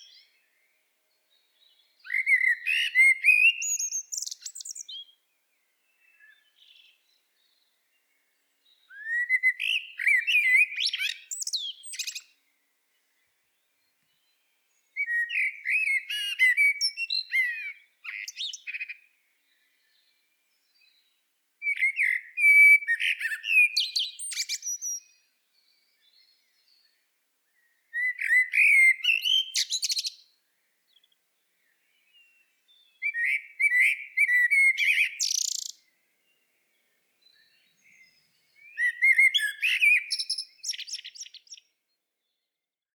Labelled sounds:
Common Blackbird (Turdus merula)
- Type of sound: dawn song